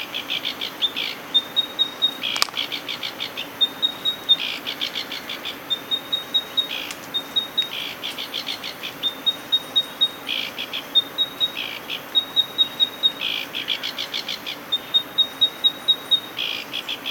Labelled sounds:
Sharpe's Akalat (Sheppardia sharpei)
- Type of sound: alarm call